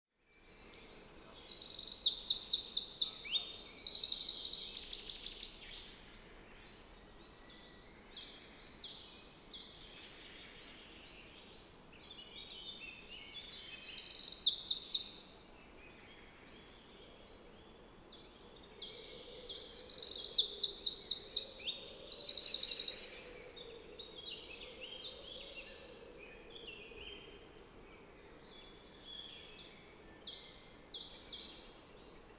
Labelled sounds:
Eurasian Wren (Troglodytes troglodytes)
- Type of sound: song
- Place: Belvis, Aude, Occitanie, France
- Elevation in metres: 1000
- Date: 2023-04-09 12:05
- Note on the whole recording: r05 + esm standard stereo (aom5024)